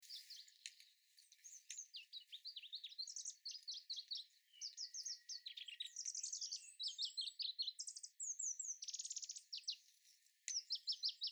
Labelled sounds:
Pallas's Leaf Warbler (Phylloscopus proregulus)
- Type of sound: song
- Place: Shanghai, Shanghai Shi, China
- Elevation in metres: 0
- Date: 2021-05-05 07:19